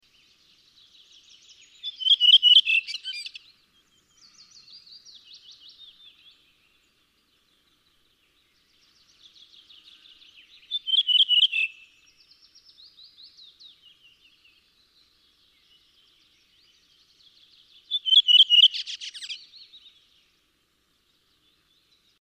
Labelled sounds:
Redwing (Turdus iliacus)
- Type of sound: Song
- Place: Kråks skjutfält, Karlsborg, Västergötland, Sweden
- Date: 2007-05-05